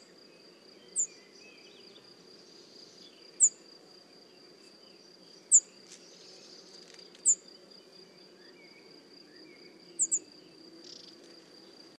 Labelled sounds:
Cirl Bunting (Emberiza cirlus)
- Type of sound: call